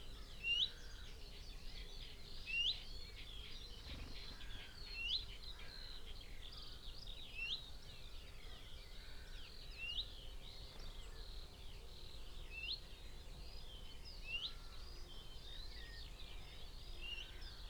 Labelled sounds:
Willow Warbler (Phylloscopus trochilus)